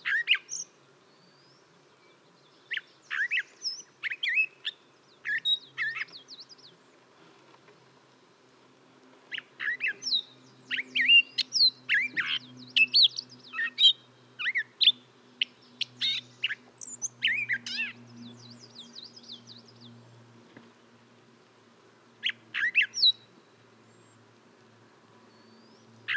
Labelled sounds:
Grey Catbird (Dumetella carolinensis)
- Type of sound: song